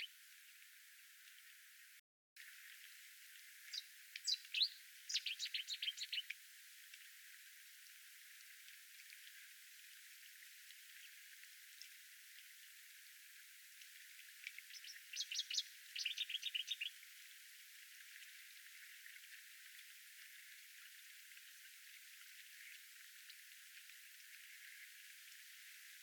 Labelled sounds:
Cetti's Warbler (Cettia cetti)
- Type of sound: song